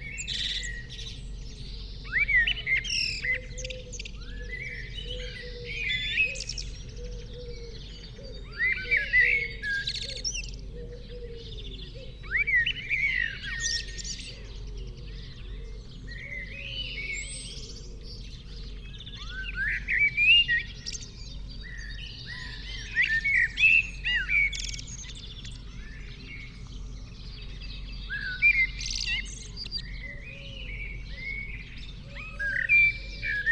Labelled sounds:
Common Blackbird (Turdus merula)
- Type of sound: song